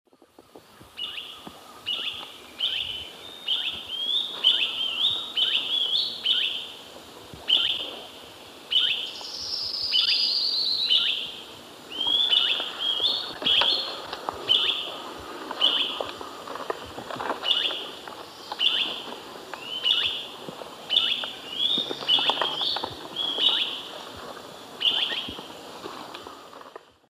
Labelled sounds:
Yellow-throated Flycatcher (Conopias parvus)
- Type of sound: call
- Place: Loreto: Reserva Nacional Allpahuayo-Mishana, SSW of Iquitos, Peru
- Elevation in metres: 100
- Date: 2000-05-31 07:45